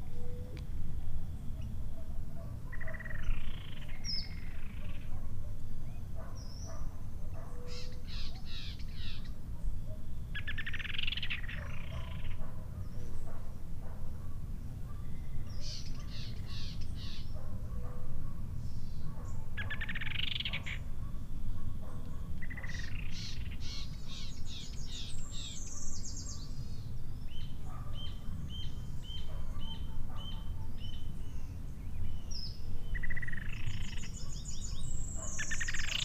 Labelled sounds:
Rusty-winged Antwren (Herpsilochmus frater)